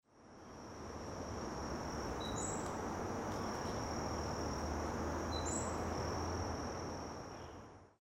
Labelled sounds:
Mistletoebird (Dicaeum hirundinaceum)
- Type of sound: song
- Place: Cairns, Queensland, Australia
- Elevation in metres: 0
- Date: 2015-08-13 09:00